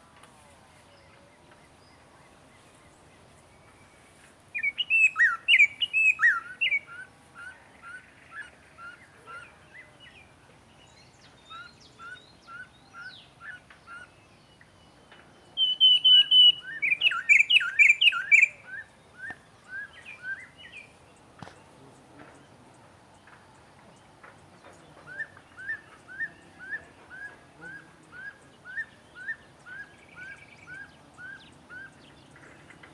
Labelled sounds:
White-browed Robin-Chat (Cossypha heuglini)
- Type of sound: song